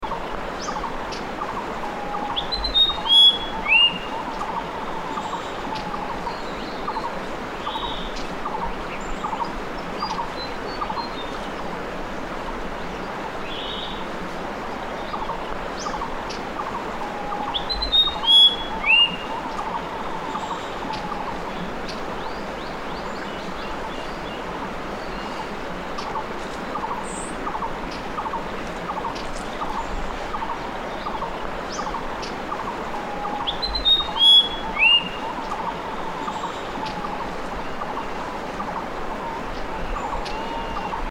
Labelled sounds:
Black-winged Cuckooshrike (Lalage melaschistos)
- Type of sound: song
- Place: sattal, India
- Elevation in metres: 1400
- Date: 2016-04-24 11:00